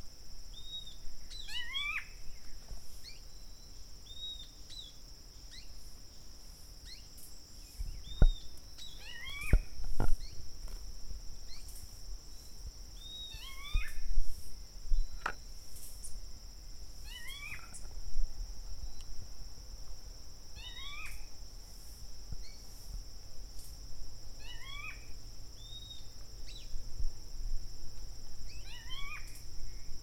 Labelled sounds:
Spectacled Thrush (Turdus nudigenis)
- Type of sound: call